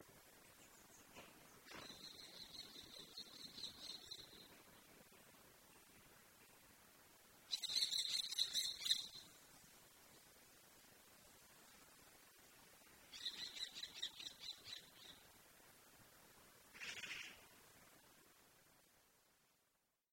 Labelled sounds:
Common Kestrel (Falco tinnunculus)
- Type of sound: flight call
- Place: Poitiers, Vienne, Nouvelle-Aquitaine, France
- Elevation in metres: 110
- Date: 2020-11-26 15:30